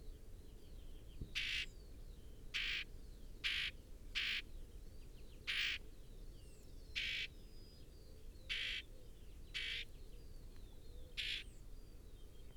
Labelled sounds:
Common Whitethroat (Curruca communis)
- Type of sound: call